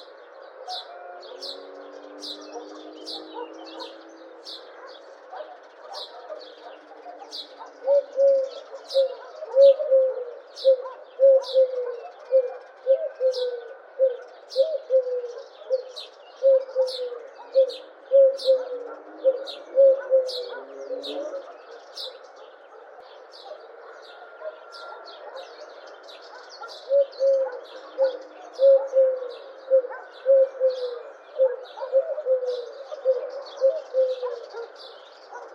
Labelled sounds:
Eurasian Collared Dove (Streptopelia decaocto)
- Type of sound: song